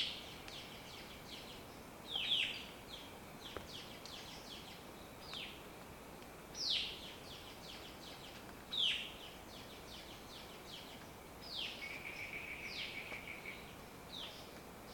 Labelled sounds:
White-capped Tanager (Sericossypha albocristata)